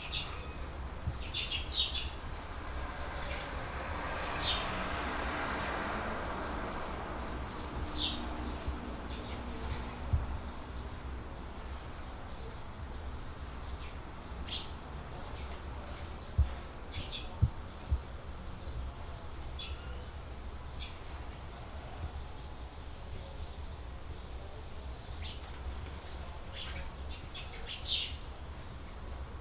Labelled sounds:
House Sparrow (Passer domesticus)
- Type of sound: call